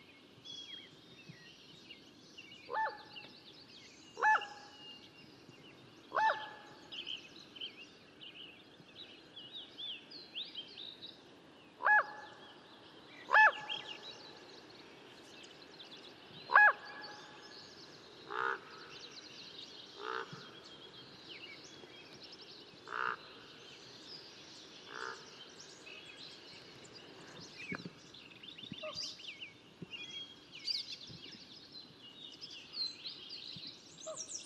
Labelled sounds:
Northern Raven (Corvus corax)
- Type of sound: call